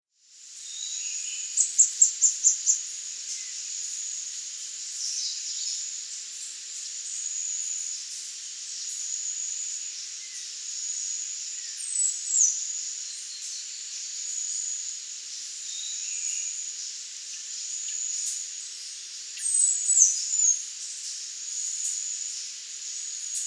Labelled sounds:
Checker-throated Stipplethroat (Epinecrophylla fulviventris)
- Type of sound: song and call
- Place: Braulio Carrillo NP, Quebrada Gonzalez HQ, Las Palmas trail, Heredia, Costa Rica
- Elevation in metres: 500
- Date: 2010-03-15 10:00